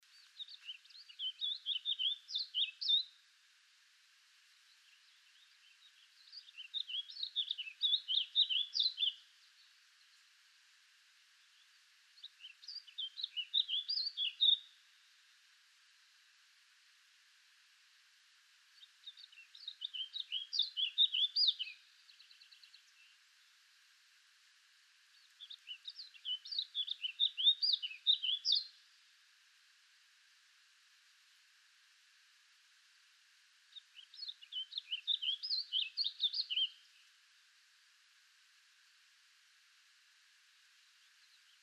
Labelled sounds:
Warbling Vireo (Vireo gilvus)
- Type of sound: song
- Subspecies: brewsteri
- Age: adult
- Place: Kingston Canyon, Toiyabe Range, Nevada, United States
- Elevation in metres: 2100
- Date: 2018-06-06 18:43